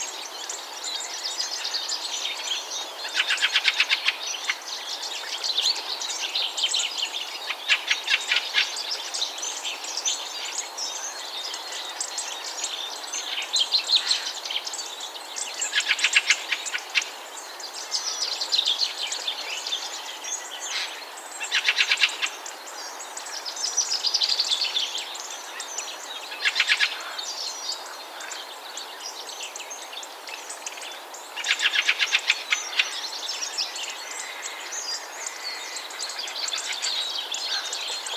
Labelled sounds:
Fieldfare (Turdus pilaris)
- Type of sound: call
- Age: adult
- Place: Hundsbühel, Thüringen, Walgau, Vorarlberg, Austria
- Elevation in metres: 700
- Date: 2021-02-07 08:50
- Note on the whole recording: the same recording as XC620197 (ZOOM H4n Pro + NTG1 Audacity Highpass Filter 1000Hz 6db 300Hz 48db) BUT normalised (-3db)